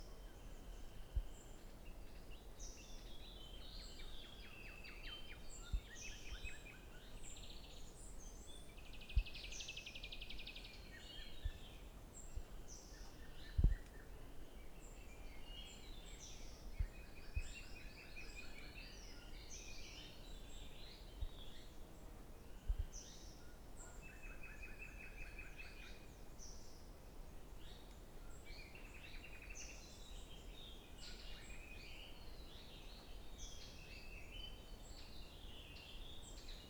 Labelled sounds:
Sepia-brown Wren (Cinnycerthia olivascens)
- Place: Villamaría, Caldas, Colombia
- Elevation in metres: 2400
- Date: 2021-01-15 06:00